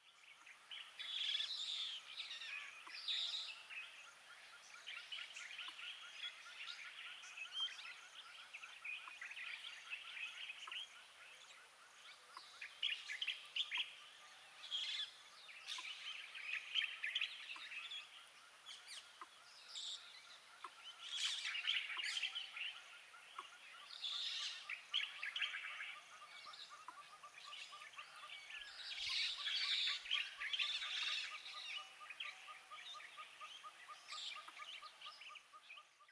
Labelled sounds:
Senegal Parrot (Poicephalus senegalus)
- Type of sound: call
- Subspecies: senegalus
- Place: Guereo, Thiès, Senegal
- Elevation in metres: 5
- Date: 2016-03-19 07:00